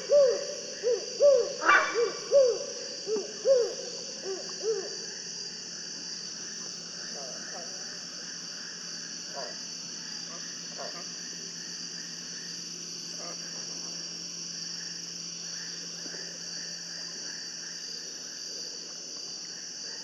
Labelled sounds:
White-crowned Hornbill (Berenicornis comatus)
- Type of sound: call